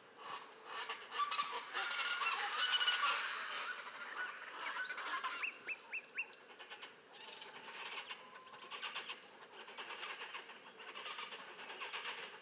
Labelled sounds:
Rufous-bellied Chachalaca (Ortalis wagleri)